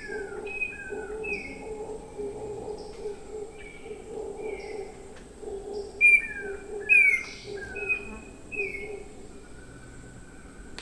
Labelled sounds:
Chestnut-backed Antbird (Poliocrania exsul)
- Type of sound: song